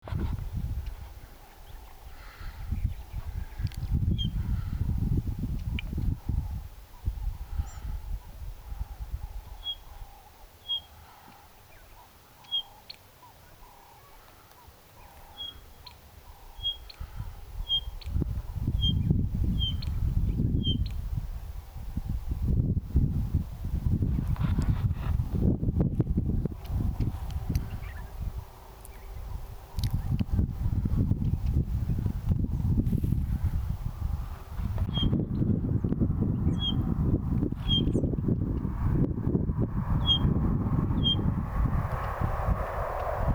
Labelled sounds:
Pririt Batis (Batis pririt)
- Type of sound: call
- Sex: male
- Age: adult
- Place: Kloofeind, Bloemfontein, Free State, South Africa
- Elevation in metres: 1500
- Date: 2021-08-07 08:00